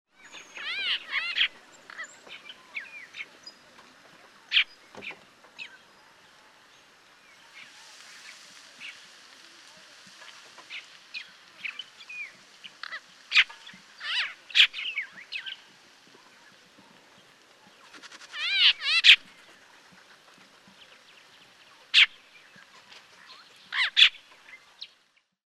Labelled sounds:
Greater Blue-eared Starling (Lamprotornis chalybaeus)
- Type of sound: call
- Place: River wetland east of Mbala, Northern province, Zambia
- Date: 2016-09-16 10:30